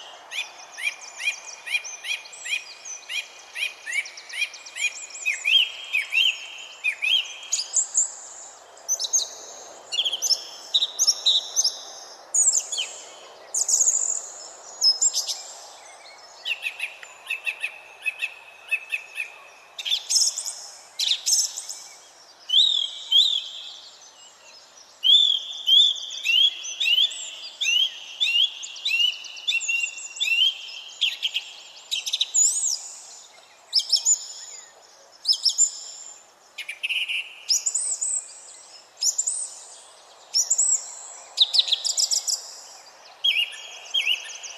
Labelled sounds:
Song Thrush (Turdus philomelos)
- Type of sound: song